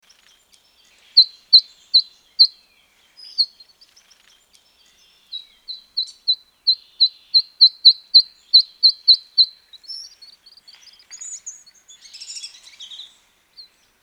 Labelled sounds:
Eastern Yellow Robin (Eopsaltria australis)
- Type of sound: call
- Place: Ironbark Basin, Point Addis Marine National Park, Victoria, Australia
- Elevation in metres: 100
- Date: 2016-01-19 07:15